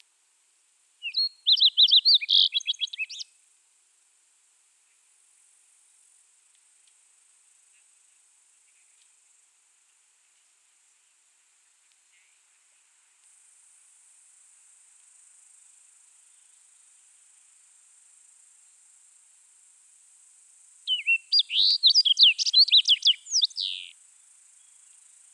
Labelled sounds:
Red Fox Sparrow (Passerella iliaca)
- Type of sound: song